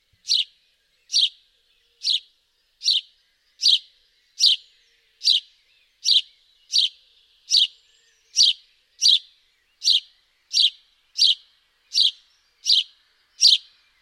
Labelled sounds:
House Sparrow (Passer domesticus)
- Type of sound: call
- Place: F44 - LA-CHAPELLE-SUR-ERDRE, center, France
- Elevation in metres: 30
- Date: 2017-06-05 06:30
- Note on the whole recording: wildtronics mono amplified DR05 AUDACITY AMPLIFIED AND AUFILTER